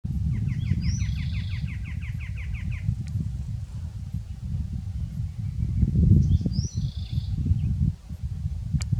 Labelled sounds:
Bewick's Wren (Thryomanes bewickii)
- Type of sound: song
- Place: Saltillo, Coahuila de Zaragoza, Mexico
- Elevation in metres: 2600
- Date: 2018-02-14 09:30
- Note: Sound extracted from video. Bird not seen